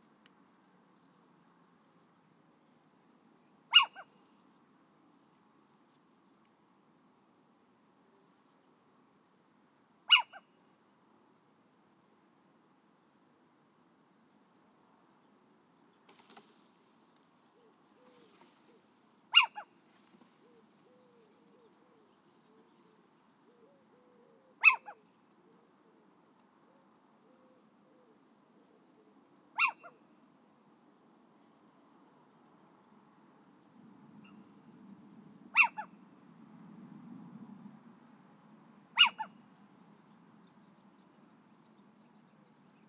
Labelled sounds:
Little Owl (Athene noctua)
- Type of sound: call